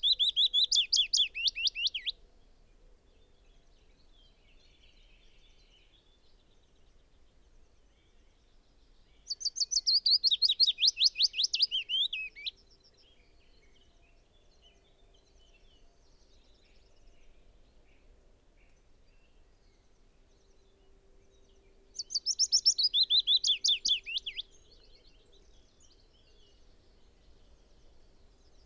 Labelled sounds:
Willow Warbler (Phylloscopus trochilus)
- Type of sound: song